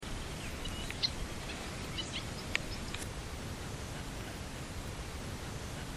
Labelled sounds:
Warbling Doradito (Pseudocolopteryx flaviventris)
- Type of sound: song
- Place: Banhado do Maçarico, Rio Grande, Rio Grande do Sul, Brazil
- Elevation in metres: 6
- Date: 2012-08-10 10:00
- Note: After playback; in sawgrass/bulrush wetland; amplified